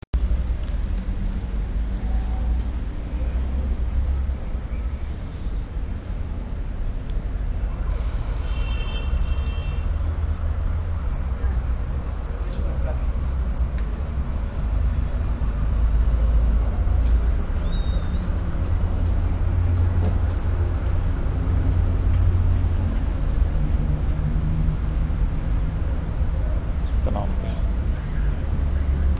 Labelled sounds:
Bananaquit (Coereba flaveola)
- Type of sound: call
- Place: Lima, grounds of Museo de Historia Natural, Peru
- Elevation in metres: 100
- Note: Apologies for noise